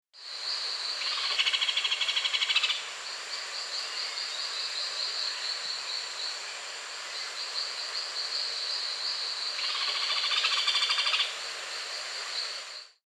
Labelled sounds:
Red-crowned Woodpecker (Melanerpes rubricapillus)
- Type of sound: call
- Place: Esquinas lodge, Piedras Blancas NP, Puntarenas, Costa Rica
- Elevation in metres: 100
- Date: 2010-03-21 14:30